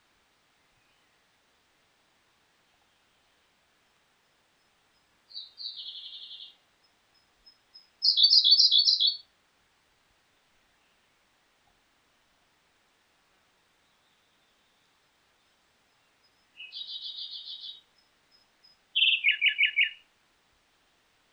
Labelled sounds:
Siberian Blue Robin (Larvivora cyane)
- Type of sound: song